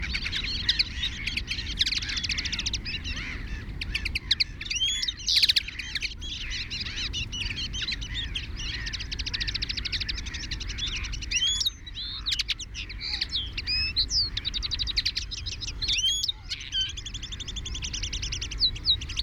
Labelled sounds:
Common Linnet (Linaria cannabina)
- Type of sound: call, flight call, song
- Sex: female, male
- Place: Suffolk Coastal District, Suffolk, England, United Kingdom
- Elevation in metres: 0
- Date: 2005-04-29 08:03
- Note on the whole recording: Linnet song and call soundscape ... RSPB Havergate Island ... accommodation huts ... not filtered ... parabolic ... linnet colony ... background noise ... time edited ... linnet and goldfinch singing at the same time